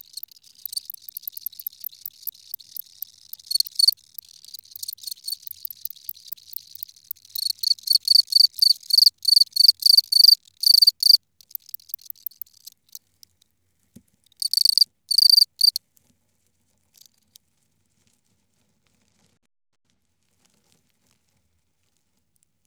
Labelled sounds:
Field Cricket (Gryllus campestris)
- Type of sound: courtship song